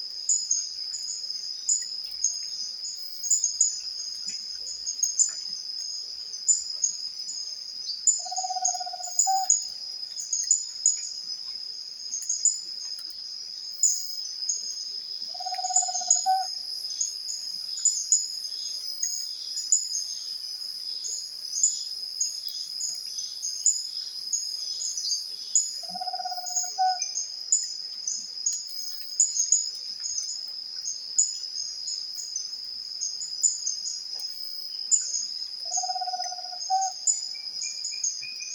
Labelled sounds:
Tropical Screech Owl (Megascops choliba)
- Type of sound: song